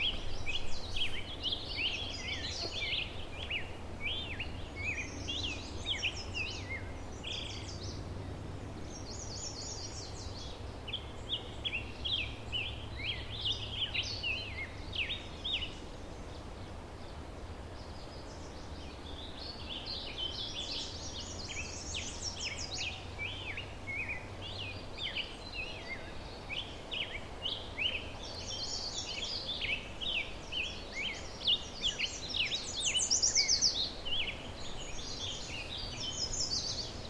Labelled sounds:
Black-headed Grosbeak (Pheucticus melanocephalus)
- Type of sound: song
- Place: Chester, California, United States
- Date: 2010-06-22 06:35
- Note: Habitat: Riparian zone with Black Willow